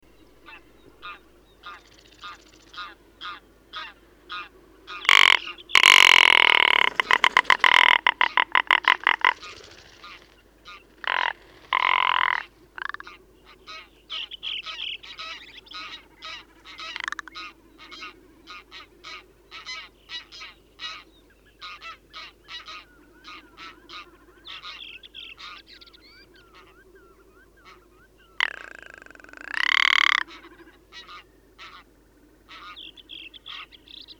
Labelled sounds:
Rock Ptarmigan (Lagopus muta)
- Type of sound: display
- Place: Stöng, Mývatn, Iceland
- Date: 2011-05-30 05:22